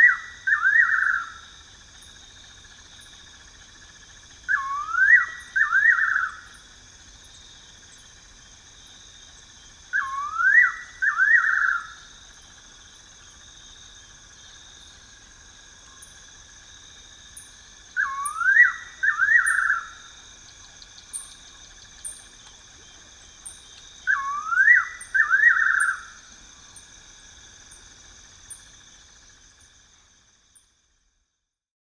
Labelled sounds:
Fiery-necked Nightjar (Caprimulgus pectoralis)
- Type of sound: song